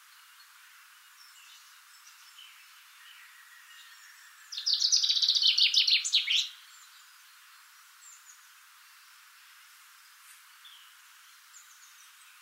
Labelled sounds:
Common Chaffinch (Fringilla coelebs)
- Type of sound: song